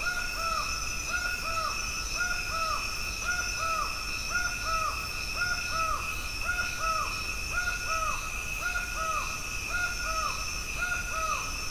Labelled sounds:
Laughing Falcon (Herpetotheres cachinnans)
- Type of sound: song